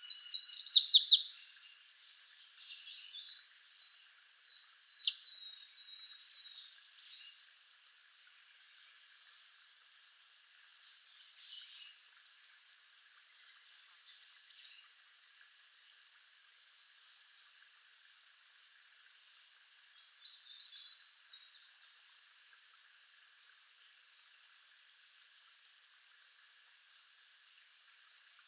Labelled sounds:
American Yellow Warbler (Setophaga aestiva)
- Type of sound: song